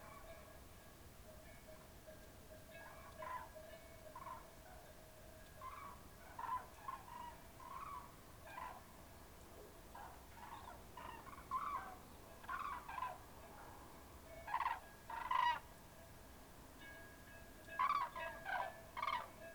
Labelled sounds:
Common Crane (Grus grus)
- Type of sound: nocturnal flight call
- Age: adult, juvenile
- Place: Lasseubetat, Pyrénées-Atlantiques, Nouvelle-Aquitaine, France
- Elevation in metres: 300
- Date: 2020-12-01 23:30
- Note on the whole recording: Adults and one young migrating by night